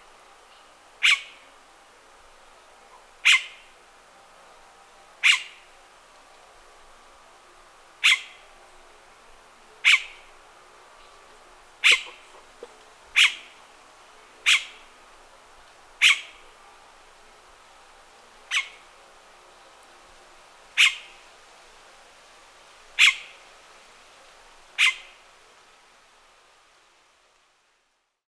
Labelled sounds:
Yellow-rumped Cacique (Cacicus cela)
- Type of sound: chamado